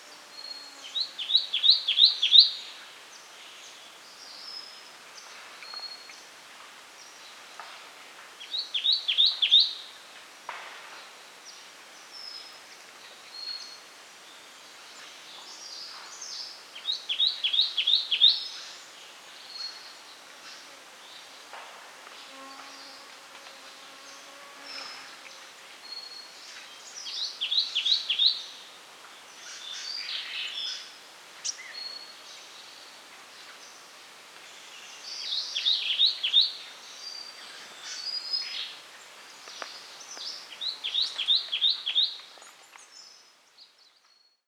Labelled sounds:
Black-eared Shrike-babbler (Pteruthius melanotis)
- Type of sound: song